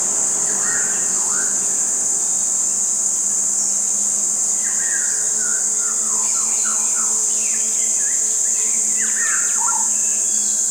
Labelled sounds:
Andaman Shama (Copsychus albiventris)
- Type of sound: song
- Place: Chidiya Tapu, end of hill at Symphony Samdura lodging, along road, South Andaman, India
- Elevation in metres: 45
- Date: 2022-03-13 15:00
- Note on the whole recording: Three birds answering each other